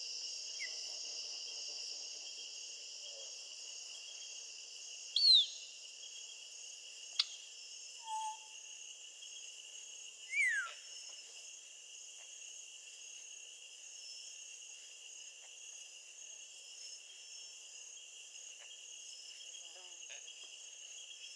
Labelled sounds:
Grey Parrot (Psittacus erithacus)
- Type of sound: song